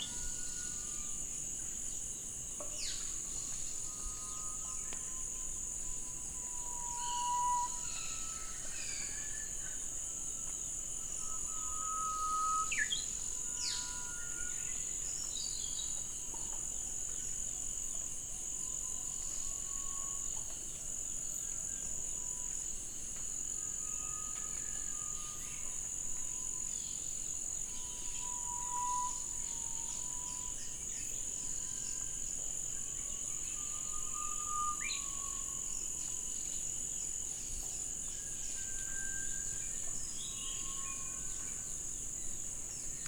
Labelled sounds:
Palau Bush Warbler (Horornis annae)
- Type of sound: song
- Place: Crocodile Road, Peleliu, Palau
- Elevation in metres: 10
- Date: 2012-11-24 07:00
- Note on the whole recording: This species begins the dawn chorus with its 'tonal' song. Thereafter, it may offer a wren-like song or this: 'tonal' song plus flourish. One will most likely hear some aspect of this species' song in every recording. This prticular song reminds me of the theme to Rod Serling's 'Night Gallery'